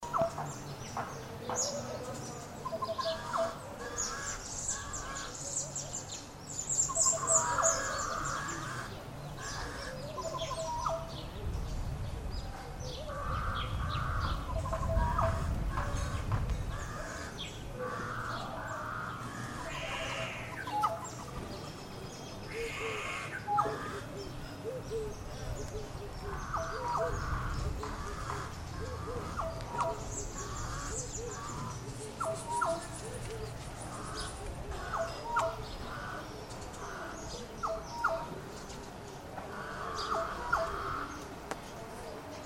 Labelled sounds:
Tropical Boubou (Laniarius major)
- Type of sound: call
- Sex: female, male
- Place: Bujumbura, Buterere, Bujumbura Mairie, Burundi
- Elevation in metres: 800
- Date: 2013-04-16 09:30
- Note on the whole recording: In Hotel grounds